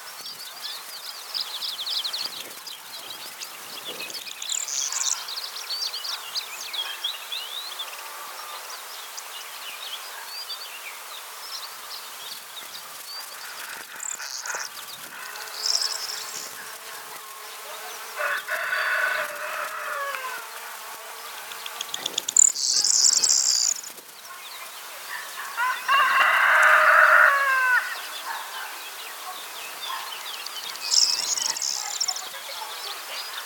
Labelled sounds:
Corn Bunting (Emberiza calandra)
- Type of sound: song